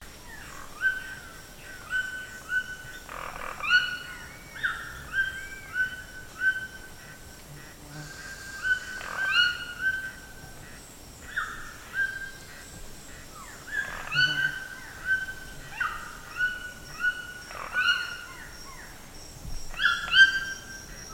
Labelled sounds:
White-throated Toucan (Ramphastos tucanus)
- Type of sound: song
- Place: PNN Chiribiquete, Solano, Caquetá, Colombia
- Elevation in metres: 350
- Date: 2001-02-01